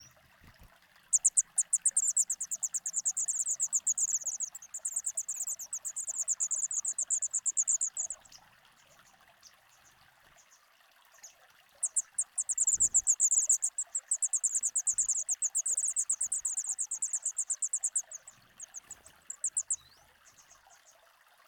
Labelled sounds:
Grey Wagtail (Motacilla cinerea)
- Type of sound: begging call, hatchling or nestling
- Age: nestling
- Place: Northumberland, England, United Kingdom
- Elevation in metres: 280
- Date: 2015-06-04 07:00
- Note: feeding visits x2; very close, mic placed 20cm from nest under bridge over river